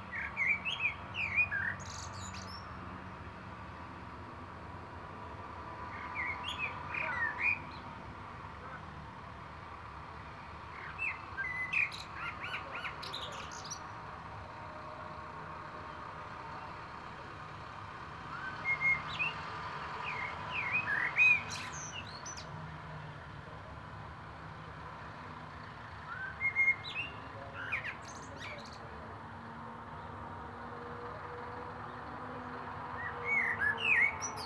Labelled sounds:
Common Blackbird (Turdus merula)
- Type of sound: song